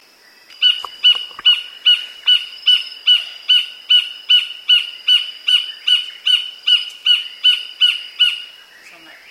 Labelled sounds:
Pacific Kingfisher (Todiramphus sacer)
- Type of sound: call
- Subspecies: vitiensis
- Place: Des Vouex Peak Road, Fiji
- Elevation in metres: 780
- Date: 2011-03-01 10:03
- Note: This call was repeated after a few seconds pause for several minutes. The bird was on an open branch in the forest just below canopy level. The correct taxonomy is now Pacific Kingfisher (Todiramphus sacer)